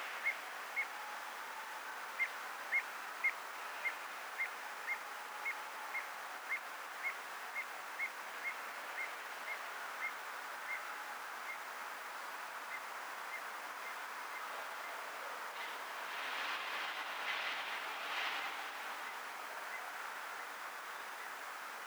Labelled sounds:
Pied Avocet (Recurvirostra avosetta)
- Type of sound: nocturnal flight call